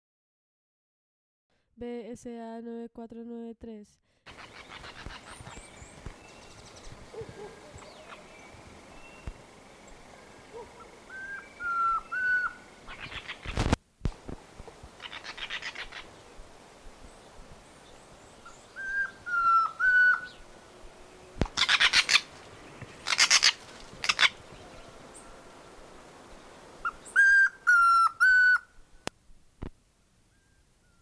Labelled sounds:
Chestnut-crowned Antpitta (Grallaria ruficapilla)